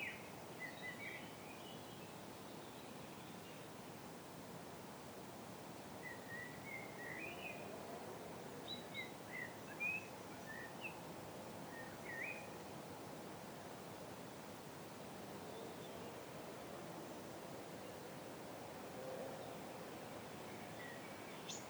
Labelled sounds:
Common Blackbird (Turdus merula)
- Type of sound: song